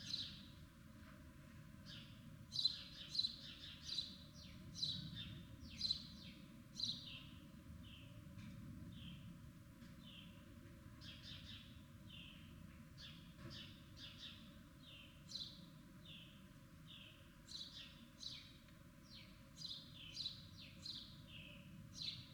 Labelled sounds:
House Sparrow (Passer domesticus)